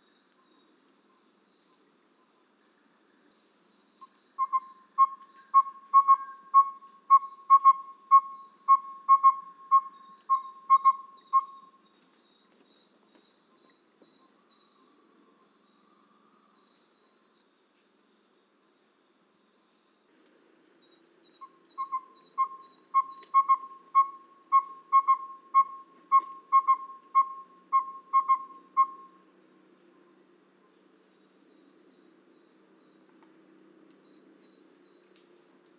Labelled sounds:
Collared Owlet (Taenioptynx brodiei)
- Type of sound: song